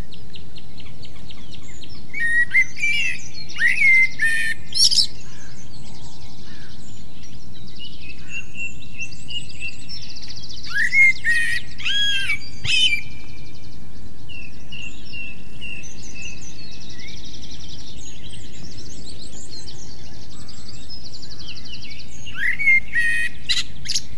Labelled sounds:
Common Blackbird (Turdus merula)
- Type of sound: song